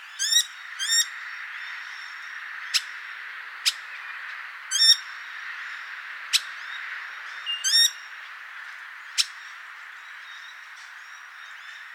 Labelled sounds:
Bell Miner (Manorina melanophrys)